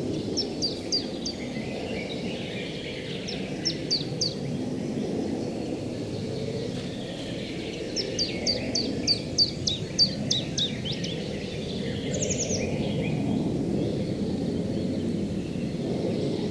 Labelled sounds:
Common Chiffchaff (Phylloscopus collybita)